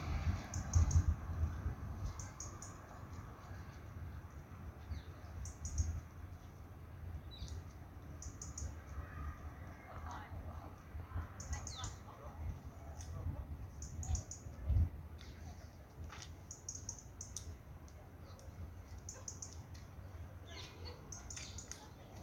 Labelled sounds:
European Robin (Erithacus rubecula)
- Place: Fiuggi (near Roma), FR, Lazio, Italy
- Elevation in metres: 50
- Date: 2022-10-07 16:00